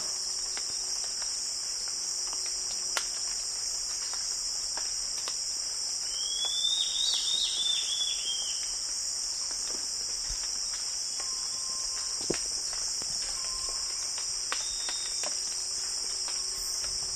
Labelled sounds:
Hairy-crested Antbird (Rhegmatorhina melanosticta)
- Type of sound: song